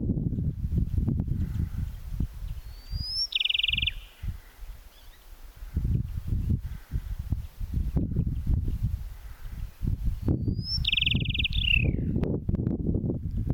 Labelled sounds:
African Rock Pipit (Anthus crenatus)
- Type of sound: song